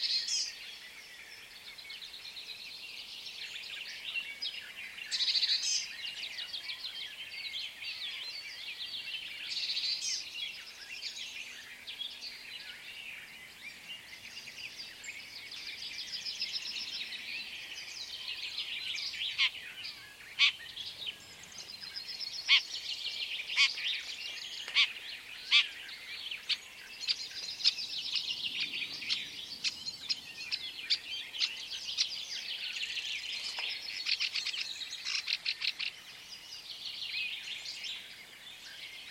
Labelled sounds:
Red-backed Shrike (Lanius collurio)